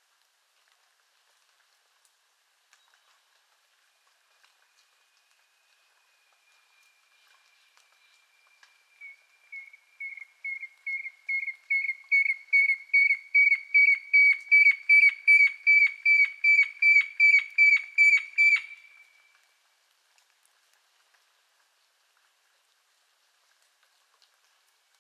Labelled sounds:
Eared Quetzal (Euptilotis neoxenus)
- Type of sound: song